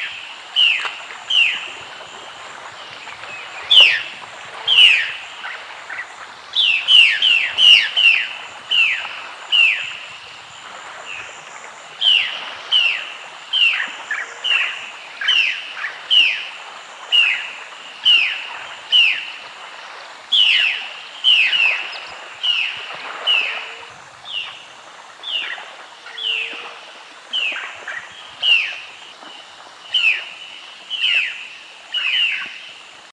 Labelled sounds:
Violaceous Jay (Cyanocorax violaceus)
- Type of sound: call